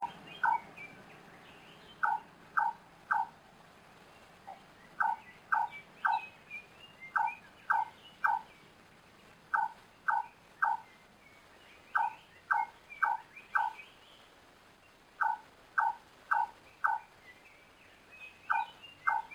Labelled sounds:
Large-tailed Nightjar (Caprimulgus macrurus)
- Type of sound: call
- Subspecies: schlegelii
- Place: East Point, Darwin Municipality, Northern Territory, Australia
- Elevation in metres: 20
- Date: 2017-04-10 06:00
- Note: A bird calling just before dawn next to the Monsoon Forest walk